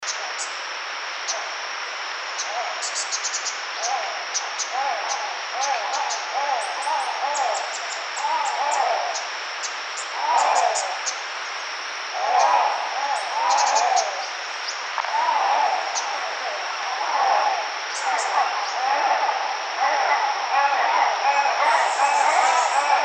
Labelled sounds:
Rufous Hornbill (Buceros hydrocorax)
- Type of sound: call
- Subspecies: semigaleatus
- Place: Ulot River, Paranas, Samar National Park, Eastern Visayas, Philippines
- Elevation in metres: 140
- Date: 2020-02-24 08:34